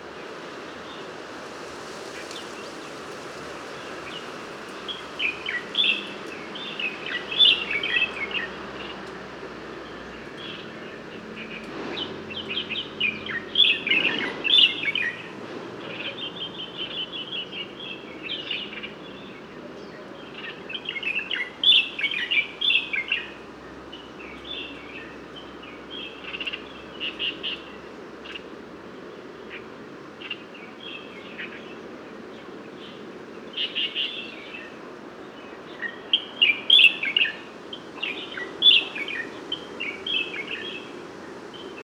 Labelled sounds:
Light-vented Bulbul (Pycnonotus sinensis)